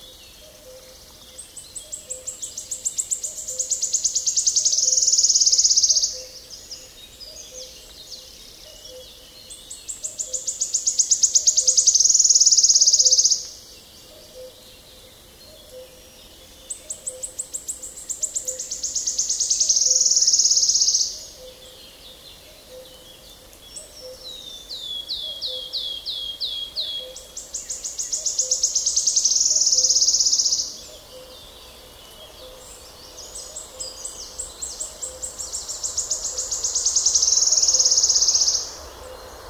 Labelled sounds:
Wood Warbler (Phylloscopus sibilatrix)
- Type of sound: song